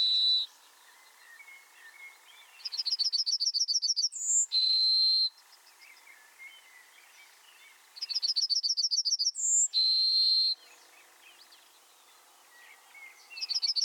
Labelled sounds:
Yellowhammer (Emberiza citrinella)
- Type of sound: song